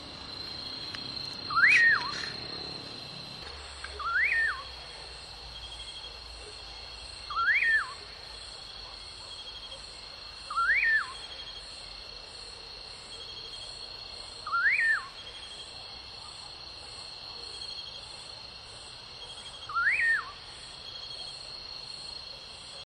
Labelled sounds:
Pauraque (Nyctidromus albicollis)
- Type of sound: canto variado